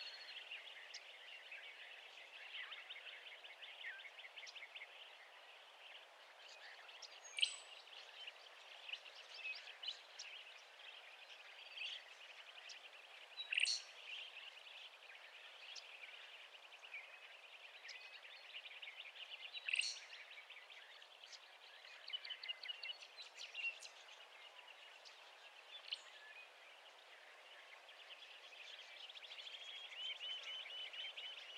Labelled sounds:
Rufous Songlark (Cincloramphus mathewsi)
- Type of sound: song